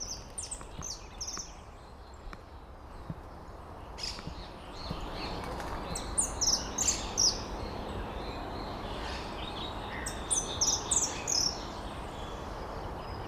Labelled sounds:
Saffron Finch (Sicalis flaveola)
- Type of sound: song
- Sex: female
- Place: Rosario, Rosario, Santa Fe, Argentina
- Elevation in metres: 30
- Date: 2021-09-26 07:30
- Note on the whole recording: Área urbana con gran forestación de especies exóticas